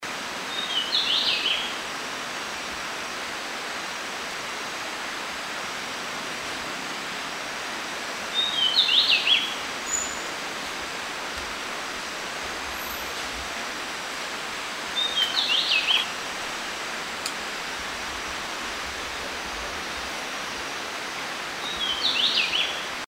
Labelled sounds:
Rufous-breasted Wren (Pheugopedius rutilus)
- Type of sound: song
- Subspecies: hyperythrus
- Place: Estación Biológica Las Cruces, San Vito de Coto Brus, Puntarenas, Costa Rica
- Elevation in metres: 1200
- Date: 2012-07-06